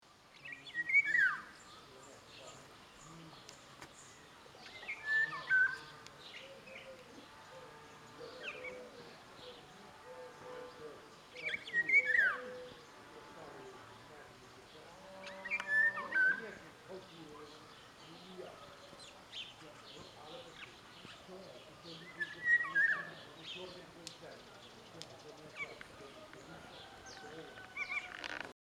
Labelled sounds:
Eurasian Golden Oriole (Oriolus oriolus)
- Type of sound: song
- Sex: male
- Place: Toky, Pidvolochys'kyi district, Ternopil's'ka oblast, Ukraine
- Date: 2016-07-23 07:50